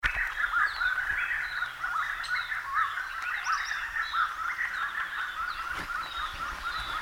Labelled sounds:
White-crested Laughingthrush (Garrulax leucolophus)
- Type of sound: call
- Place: Kaladhungi, Nainital, Uttarakhand, India
- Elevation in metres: 420
- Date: 2016-04-06 08:30